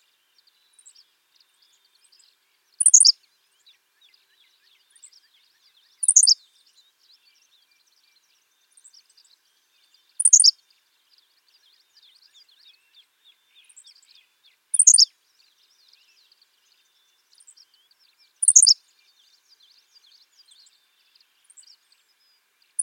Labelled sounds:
Henslow's Sparrow (Centronyx henslowii)
- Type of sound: song